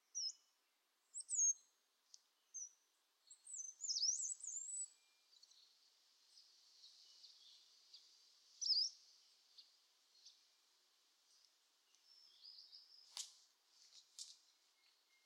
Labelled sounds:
Yellow-browed Warbler (Phylloscopus inornatus)